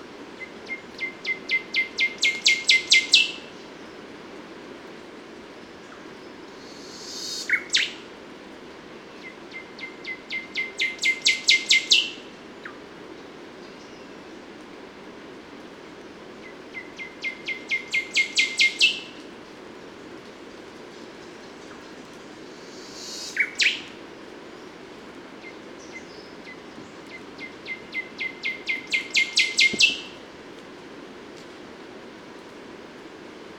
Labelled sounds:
Regent Whistler (Pachycephala schlegelii)
- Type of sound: song